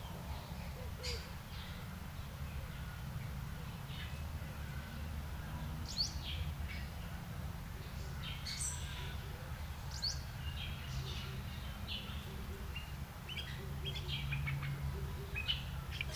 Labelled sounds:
Red-eyed Dove (Streptopelia semitorquata)
- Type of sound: call